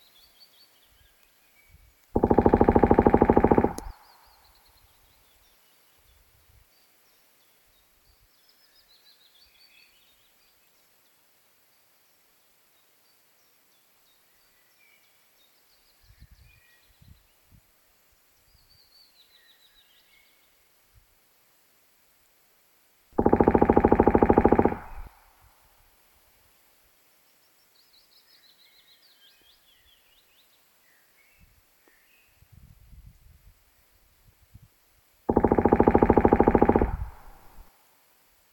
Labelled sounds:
Eurasian Three-toed Woodpecker (Picoides tridactylus)
- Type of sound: drumming, song
- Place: Indrānu pagasts, Lubāna Municipality, Latvia
- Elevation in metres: 100
- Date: 2020-05-09 12:00